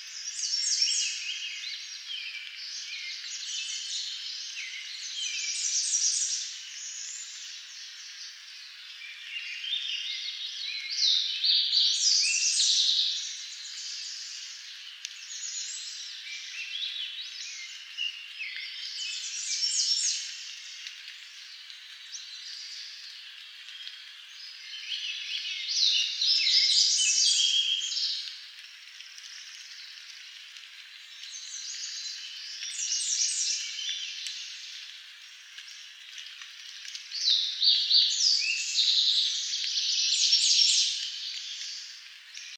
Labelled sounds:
Sooty Fox Sparrow (Passerella unalaschcensis)
- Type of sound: song